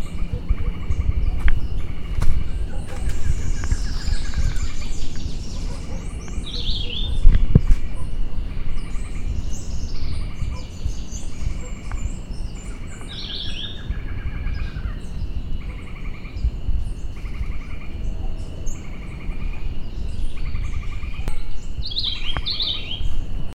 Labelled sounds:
Rufous-naped Greenlet (Pachysylvia semibrunnea)
- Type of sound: song